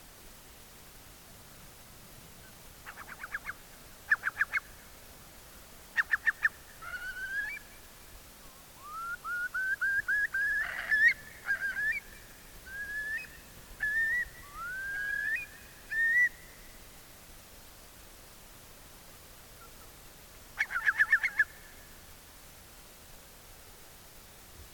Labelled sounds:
Eurasian Curlew (Numenius arquata)
- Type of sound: call, nocturnal flight call
- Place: Derrynafinnia, County Cork, Ireland
- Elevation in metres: 0
- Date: 2021-06-28 00:00